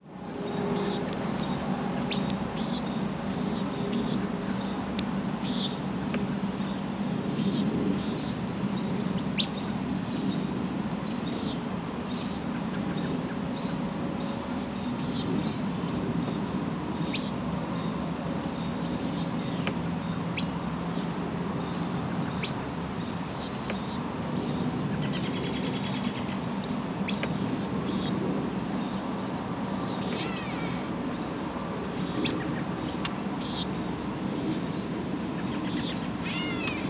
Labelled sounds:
Common Nighthawk (Chordeiles minor)
- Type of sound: call
- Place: CR 70, Routt County, Colorado, United States
- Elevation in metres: 2000
- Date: 2022-06-10 21:09